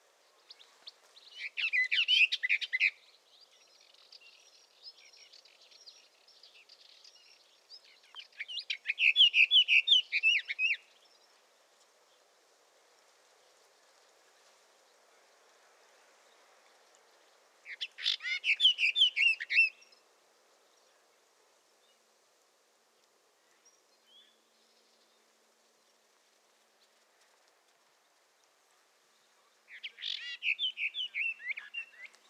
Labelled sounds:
Western Orphean Warbler (Curruca hortensis)
- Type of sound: song
- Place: Leucate, Aude, Languedoc-Roussillon, France
- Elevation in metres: 40
- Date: 2021-05-12 07:00